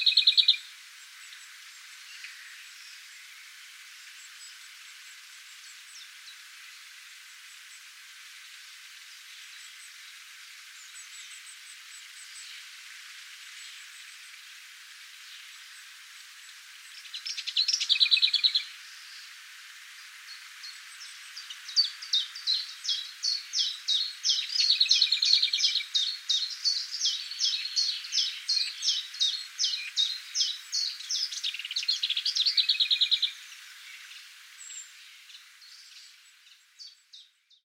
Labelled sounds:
Lesser Whitethroat (Curruca curruca)
- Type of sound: song